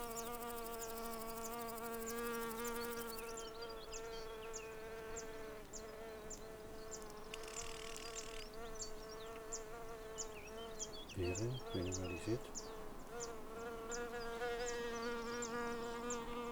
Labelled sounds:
Apulian Stone Grasshopper (Prionotropis appula)
- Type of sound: calling song
- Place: Basilicata, Lago di Acerenza, Italy
- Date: 2010-06-12 12:00